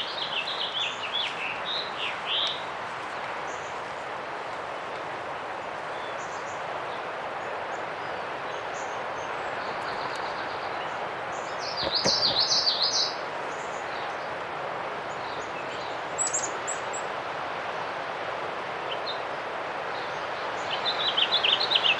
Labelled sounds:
Common Yellowthroat (Geothlypis trichas)
- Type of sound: song